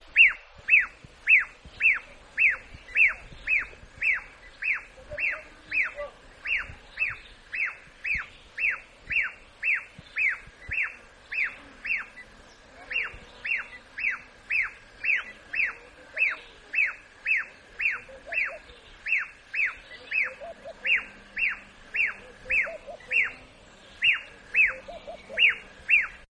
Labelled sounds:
Black-backed Puffback (Dryoscopus cubla)
- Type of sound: alarm call
- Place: Klerksdorp, Southern DC, North West, South Africa
- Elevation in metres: 1400
- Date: 2014-01-03 15:00
- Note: Noise reduced. In kloof with thick acacia thornveld